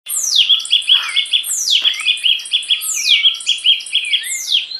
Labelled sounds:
Grey-headed Tanager (Eucometis penicillata)
- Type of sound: song
- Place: Nerópolis, Goiás-Fundação Paulo de Tarso, Brazil
- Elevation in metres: 850
- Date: 2018-01-11 05:56